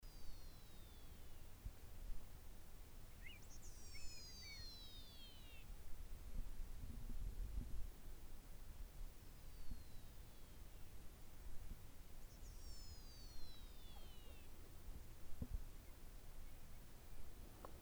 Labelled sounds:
Yellowish Pipit (Anthus lutescens)
- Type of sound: song
- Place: Estancia La Higuera (ruta 37 - rio Aguapey), Santo Tome, Corrientes, Argentina
- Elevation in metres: 50
- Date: 2011-09-07
- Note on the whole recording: Continuacion